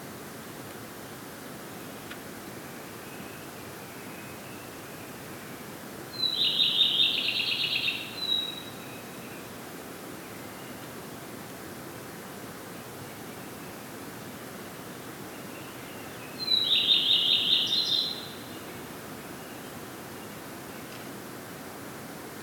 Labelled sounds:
Common Redstart (Phoenicurus phoenicurus)
- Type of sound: song